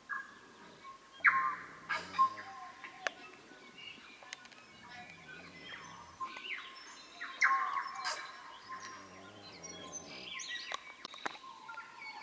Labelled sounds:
Tui (Prosthemadera novaeseelandiae)
- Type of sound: dawn song